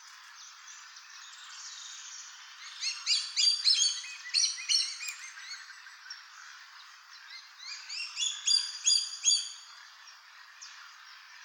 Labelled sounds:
Common Black Hawk (Buteogallus anthracinus)
- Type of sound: song